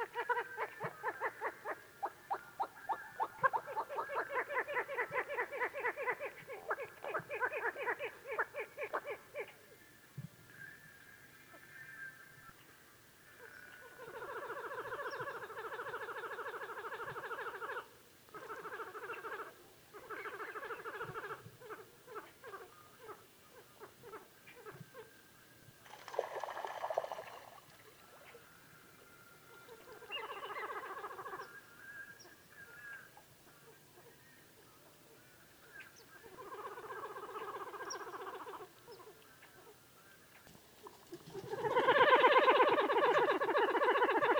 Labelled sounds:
Pied-billed Grebe (Podilymbus podiceps)